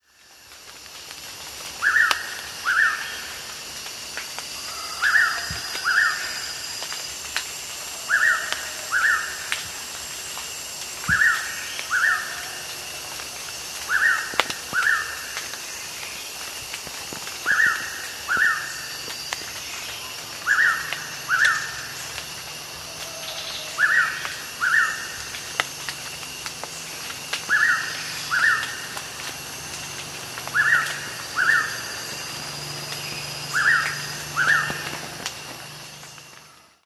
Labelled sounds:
Blue-winged Pitta (Pitta moluccensis)
- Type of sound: song
- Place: Na Hin Forest, Khammouane Province, Laos
- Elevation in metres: 190
- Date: 2019-05-12 06:00